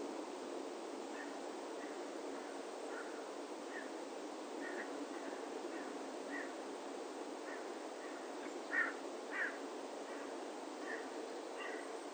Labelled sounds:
Carrion Crow (Corvus corone)
- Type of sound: call